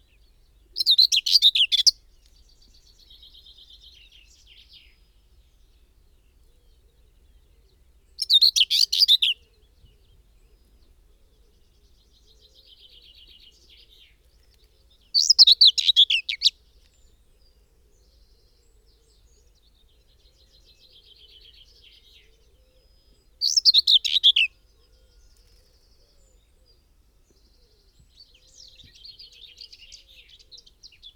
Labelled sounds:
Common Whitethroat (Curruca communis)
- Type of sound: song